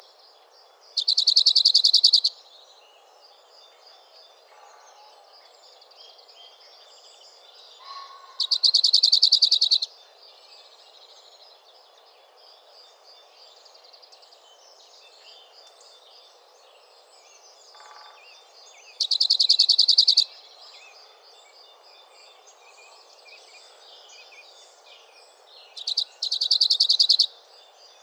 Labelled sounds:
Cirl Bunting (Emberiza cirlus)
- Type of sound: song
- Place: La Bruyère (near Feuguerolles-Bully), Calvados, Normandy, France
- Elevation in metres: 10
- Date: 2024-02-02 10:50